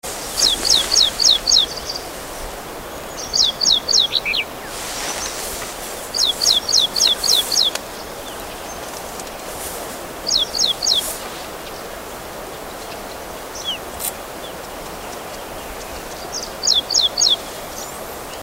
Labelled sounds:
Ashy Prinia (Prinia socialis)
- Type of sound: song
- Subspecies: stewarti
- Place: Dhikala Forest Rest House, Jim Corbett National Park, Uttaranchal, India
- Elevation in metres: 600
- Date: 2011-03-05